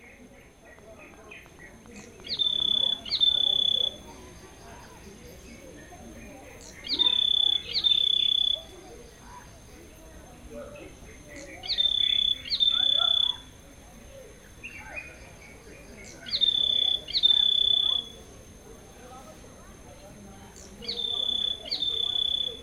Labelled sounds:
Chestnut-throated Apalis (Apalis porphyrolaema)
- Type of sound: song
- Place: Bwindi Impenetrable National Park, Kabale, Western Region, Uganda
- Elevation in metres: 2300
- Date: 2020-03-03 07:00